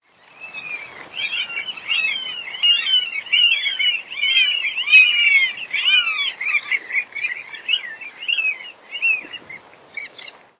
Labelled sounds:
Long-tailed Jaeger (Stercorarius longicaudus)
- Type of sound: song
- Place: Piesjänkä, Utsjoki, Lapland, Finland
- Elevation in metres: 340
- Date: 2012-06-04 07:00